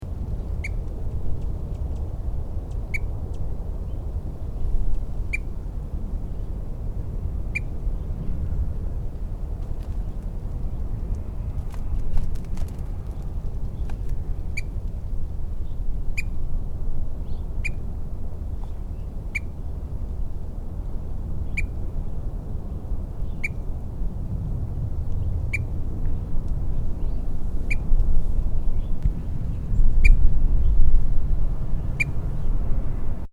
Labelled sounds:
Ash-throated Flycatcher (Myiarchus cinerascens)
- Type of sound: call
- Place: Am Mexico Mx, Oaxaca Monte Albán
- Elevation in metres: 1730
- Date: 2010-10-29 10:30